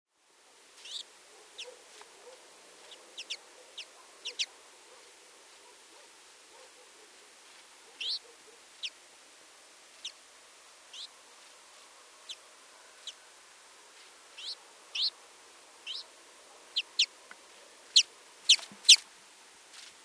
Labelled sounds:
Twite (Linaria flavirostris)
- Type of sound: call, flight call
- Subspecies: flavirostris
- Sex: male
- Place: Krowie Bagno, Poland
- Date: 2009-12-26 14:00
- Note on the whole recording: Call of single bird in flight